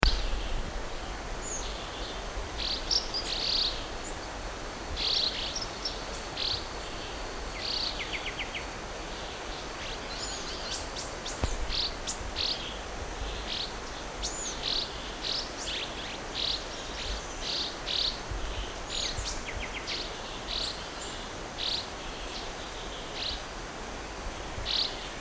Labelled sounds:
Southern Rough-winged Swallow (Stelgidopteryx ruficollis)
- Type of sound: call
- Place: Brazil Sao Paulo; Fazenda Capricornia, near Ubatuba, Brazil
- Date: 1997-12-20